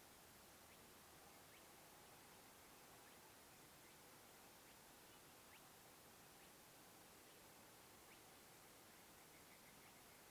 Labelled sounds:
Spotted Crake (Porzana porzana)
- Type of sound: song